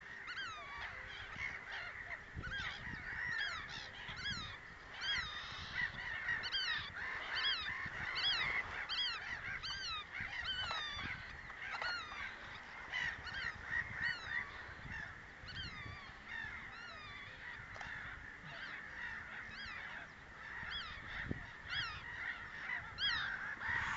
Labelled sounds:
Black-tailed Godwit (Limosa limosa)
- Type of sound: alarm call, flight call
- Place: Alatyr, Russian Federation
- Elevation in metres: 80
- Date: 2013-06-08 04:00